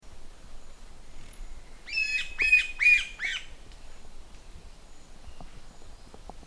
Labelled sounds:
Cream-colored Woodpecker (Celeus flavus)
- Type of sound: song
- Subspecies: subflavus
- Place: Belmonte, Bahia, Brazil
- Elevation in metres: 20
- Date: 2012-08-30 09:00
- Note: FNJV 29502 - Casa da Floresta